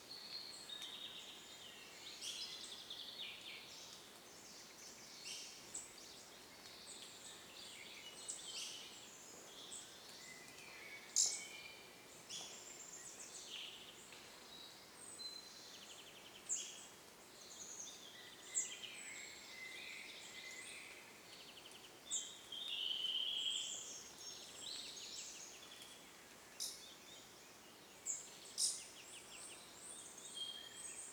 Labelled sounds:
Red-breasted Flycatcher (Ficedula parva)
- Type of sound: call